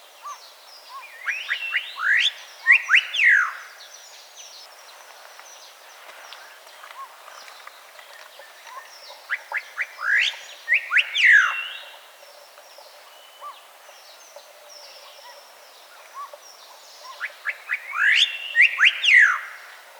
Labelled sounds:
Striated Laughingthrush (Grammatoptila striata)
- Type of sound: song
- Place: Near Tiwari Gaon, Arunachal Pradesh, India
- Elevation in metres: 1500
- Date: 2024-02-08 08:00